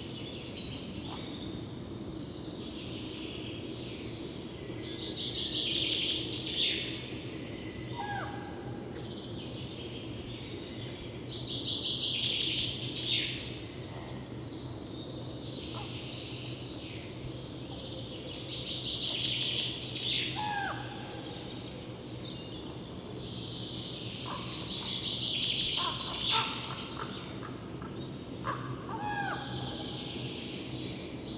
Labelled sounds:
Northern Raven (Corvus corax)